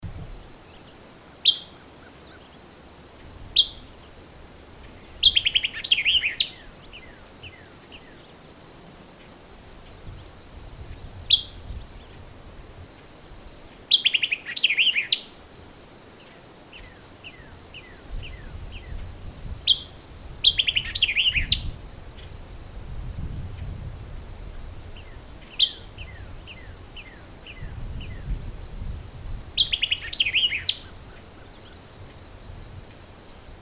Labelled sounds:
White-eyed Vireo (Vireo griseus)
- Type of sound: song
- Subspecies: griseus
- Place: Chota Wildlife Refuge, Tennessee, United States
- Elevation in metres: 75
- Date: 2010-06-02